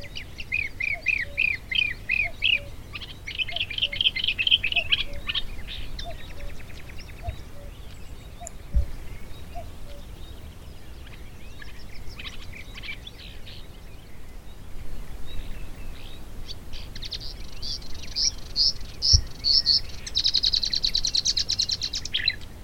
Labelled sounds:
Marsh Warbler (Acrocephalus palustris)
- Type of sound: song